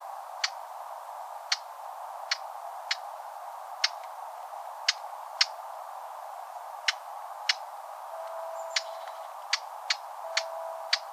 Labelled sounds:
Eurasian Blackcap (Sylvia atricapilla)
- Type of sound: alarm call, call
- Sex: male
- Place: Siebentischwald, Augsburg, Bavarian Swabia, Bavaria, Germany
- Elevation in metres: 500
- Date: 2014-09-24
- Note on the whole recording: " 'high intensity alarm' " -- in mixed forest -- sound was trapped -- "alarm call -male" at: 1:33, 1:41, 1:58, 2:11, 2:29, 2:42 this now most probably must be called: 'high intensity alarm'